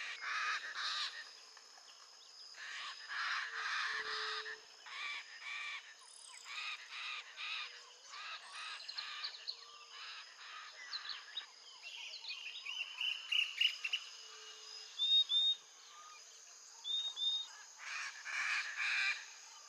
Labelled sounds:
Chestnut-fronted Macaw (Ara severus)
- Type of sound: call